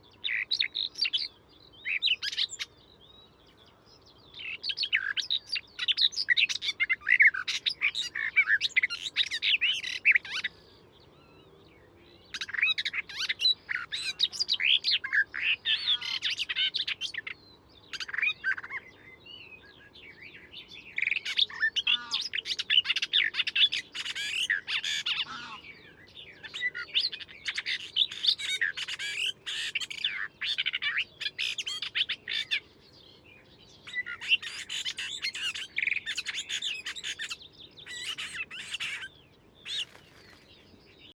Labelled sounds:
Barred Warbler (Curruca nisoria)
- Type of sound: song